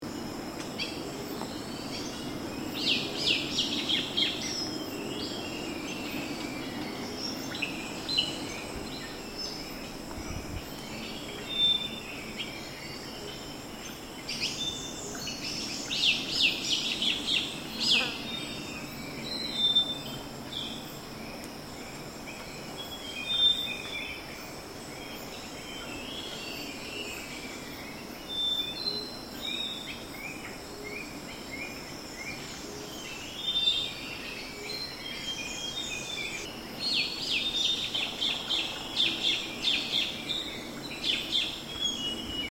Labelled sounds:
White-winged Cuckooshrike (Edolisoma ostentum)
- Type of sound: song
- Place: Negros; Mt. Canlaon, Philippines
- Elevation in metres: 850
- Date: 2010-04-30
- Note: Previously published on AVoCet as AV10554. Certainty: 100%. ID determined by: not specifically indicated; recordist normally sees birds recorded and indicates if any question; similar in tone to XC 41120. GPS: estimate from Google Earth. could be calls